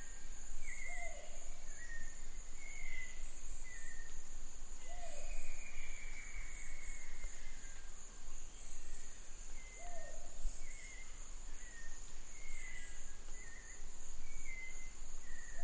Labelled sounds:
Rufous-winged Ground Cuckoo (Neomorphus rufipennis)
- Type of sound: song